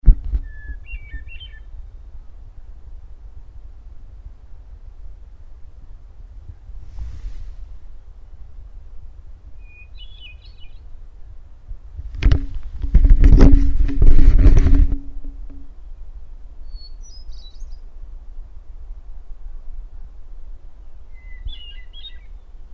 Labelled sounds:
Hermit Thrush (Catharus guttatus)
- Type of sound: song
- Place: Gin Cove Trail — Mary's Harbour, Division No. 10, Newfoundland and Labrador, Canada
- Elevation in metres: 10
- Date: 2015-06-30 05:00
- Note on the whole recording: This is the first recording of this species from Labrador in the xeno-canto archive